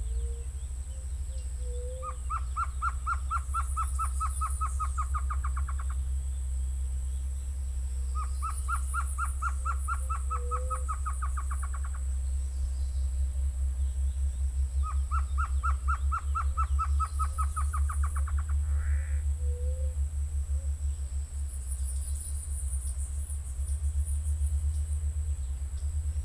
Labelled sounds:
Great Antshrike (Taraba major)
- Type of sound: song